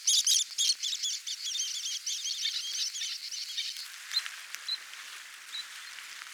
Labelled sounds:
Little Tern (Sternula albifrons)
- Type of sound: flight call
- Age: juvenile
- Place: Arrondissement d'Istres (near Saint-Chamas), Bouches-du-Rhone, Provence-Alpes-Côte d'Azur, France
- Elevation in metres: 0
- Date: 2022-07-29 15:00